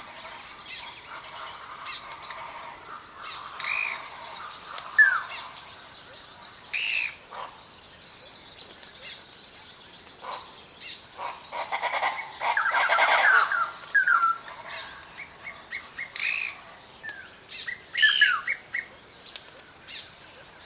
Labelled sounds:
Lance-tailed Manakin (Chiroxiphia lanceolata)
- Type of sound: call, duet, song
- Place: Piedras, Tolima, Colombia
- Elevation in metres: 650
- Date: 2022-04-17 07:30